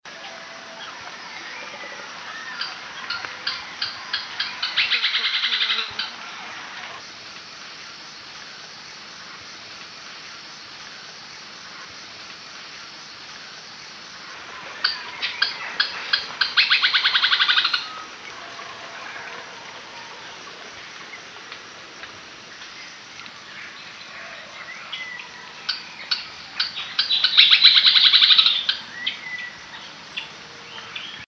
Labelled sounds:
Black-and-white Tody-Flycatcher (Poecilotriccus capitalis)
- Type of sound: song
- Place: Rio Tapajós, Apuí, Amazonas, Brazil
- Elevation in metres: 107
- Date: 2008-03-12 7:45
- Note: DCB 616-8A